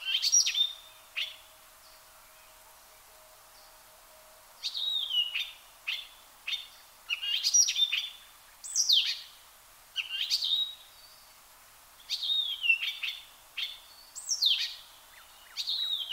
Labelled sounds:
Blyth's Reed Warbler (Acrocephalus dumetorum)